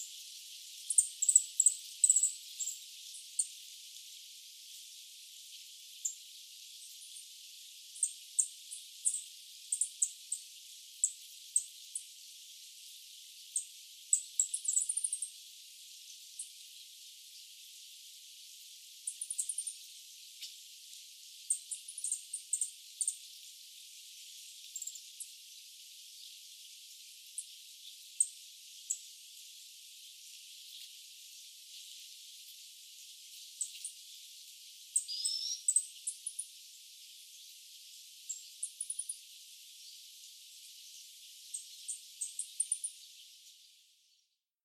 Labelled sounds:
Pearled Treerunner (Margarornis squamiger)
- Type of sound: call
- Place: Cajanuma, Podocarpus NP, Ecuador
- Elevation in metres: 2500
- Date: 2014-12-21 09:30